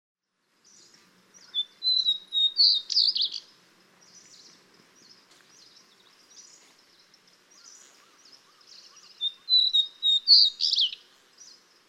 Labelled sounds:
White-bellied Redstart (Luscinia phaenicuroides)
- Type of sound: song
- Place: Beishan National Forest Park, Qinghai, China
- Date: 2019-07-07 10:00